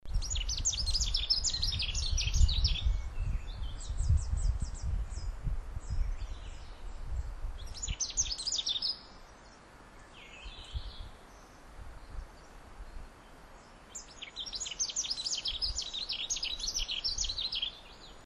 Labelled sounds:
Chestnut-faced Babbler (Zosterornis whiteheadi)
- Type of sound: song
- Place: Mount Polis, Luzon, Philippines
- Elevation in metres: 1700
- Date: 2007-03-15